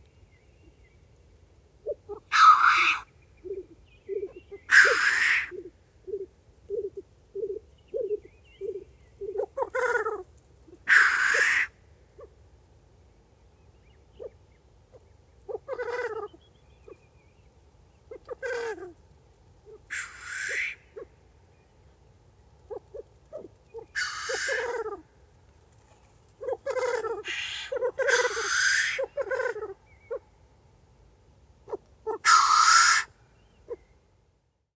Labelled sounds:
Black Grouse (Lyrurus tetrix)
- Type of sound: song